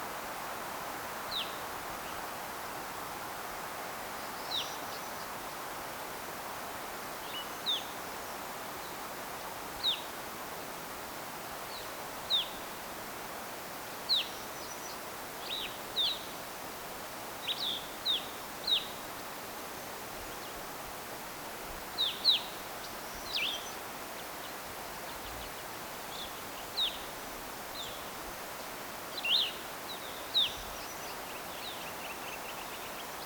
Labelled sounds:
Evening Grosbeak (Hesperiphona vespertina)
- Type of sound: call
- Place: Walton Ranger Station, Essex, Flathead County, Montana, United States
- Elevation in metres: 1100
- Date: 2017-05-13 13:00